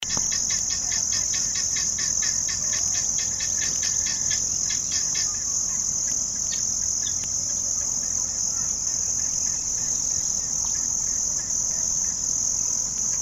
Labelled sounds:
Helmeted Guineafowl (Numida meleagris)
- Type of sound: call, song
- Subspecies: meleagris
- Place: Lake Victoria Serena Resort, Kyadondo, Mpigi, Central Region, Uganda
- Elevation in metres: 1200
- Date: 2012-12-17 19:00